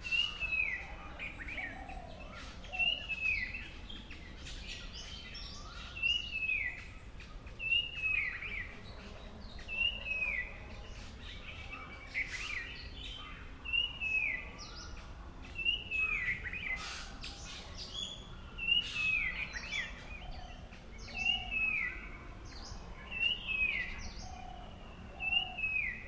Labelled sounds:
Puff-throated Babbler (Pellorneum ruficeps)
- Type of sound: call